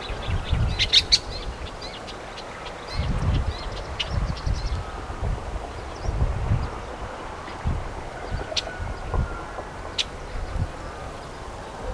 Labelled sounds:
Daurian Starling (Agropsar sturninus)